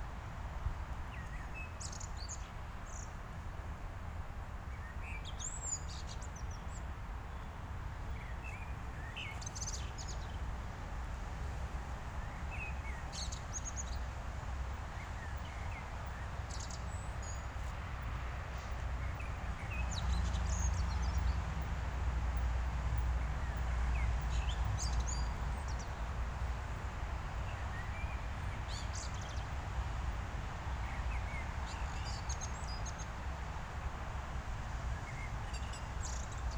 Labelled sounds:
Common Blackbird (Turdus merula)
- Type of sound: song